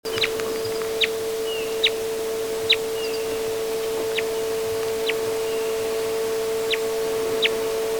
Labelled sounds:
Red Crossbill (Loxia curvirostra)
- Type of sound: flight call
- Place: Eas Chia-aig, Loch Airceig, Na Ghaidhealtachd., United Kingdom
- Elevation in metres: 60
- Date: 2021-07-30 07:30